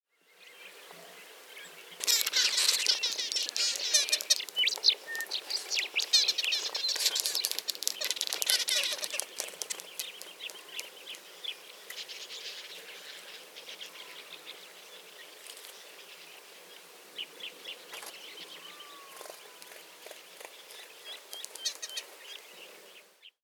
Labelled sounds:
White-fronted Chat (Epthianura albifrons)
- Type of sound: call
- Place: Peery Lake, Paroo Darling NP, New South Wales, Australia
- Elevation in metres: 80
- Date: 2020-08-30 08:30
- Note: Calls along with soft clicking/tapping sounds - not sure whether this is the bill or feathers making this noise, seems to be a common sound when groups are flying &/or interacting